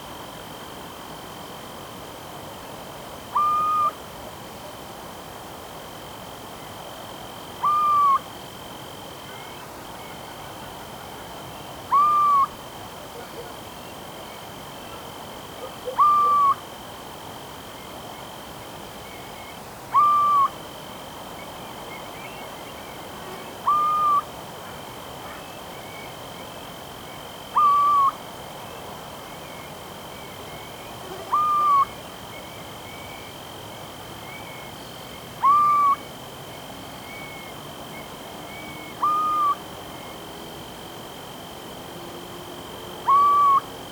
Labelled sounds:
Little Owl (Athene noctua)
- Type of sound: call